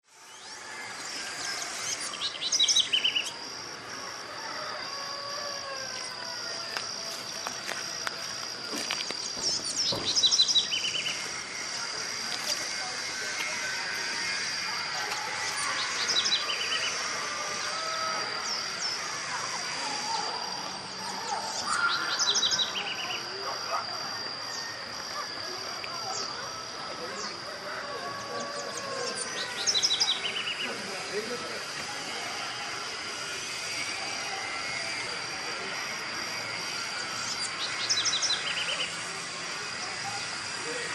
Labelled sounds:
House Wren (Troglodytes aedon)
- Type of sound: song
- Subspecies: albicans
- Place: 28 de mayo, Yacuambi, Zamora-Chinchipe, Ecuador
- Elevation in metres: 1100
- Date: 2015-05-22 07:00